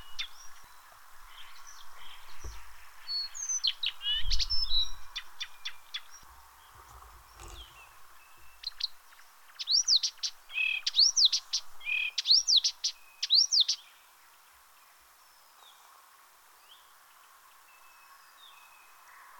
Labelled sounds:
Blyth's Reed Warbler (Acrocephalus dumetorum)